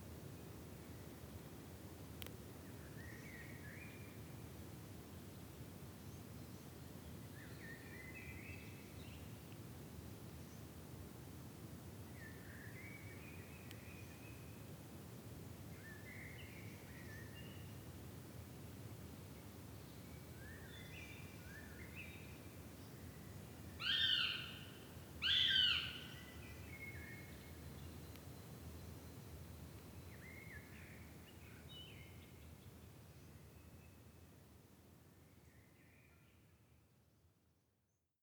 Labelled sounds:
Northern Goshawk (Accipiter gentilis)